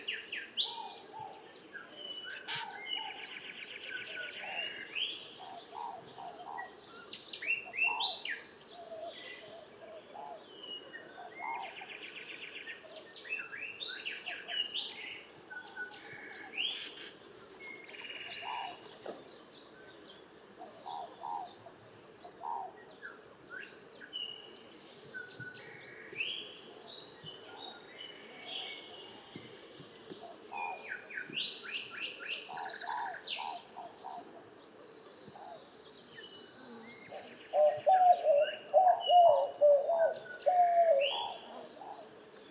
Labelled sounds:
Inca Dove (Columbina inca)